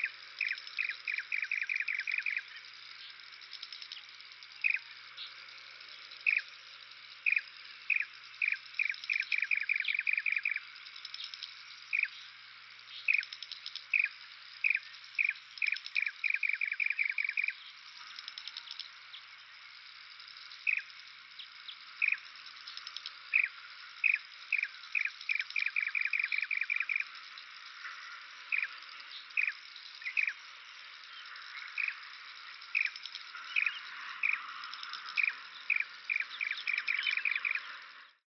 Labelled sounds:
Little Rush Warbler (Bradypterus baboecala)
- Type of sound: song